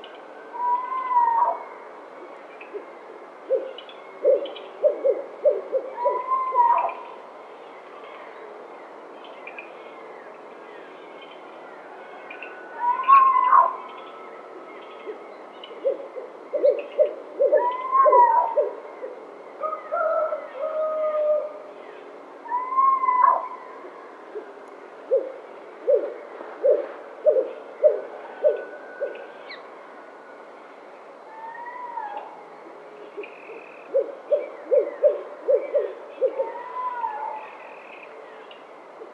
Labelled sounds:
Mottled Owl (Strix virgata)